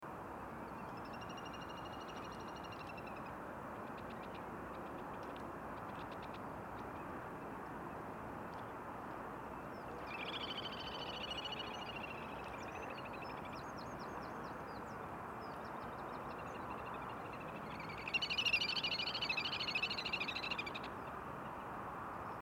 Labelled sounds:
Little Grebe (Tachybaptus ruficollis)
- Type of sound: song
- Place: London Borough of Havering (near Rainham), Greater London, England, United Kingdom
- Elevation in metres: 10
- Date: 2014-03-12 17:30